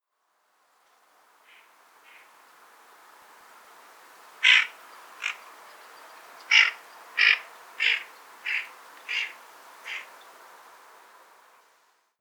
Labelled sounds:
Tufted Duck (Aythya fuligula)
- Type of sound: call, flight call
- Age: adult
- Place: Ida Gerhard, Netherlands
- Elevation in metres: 10
- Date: 2021-05-05 01:29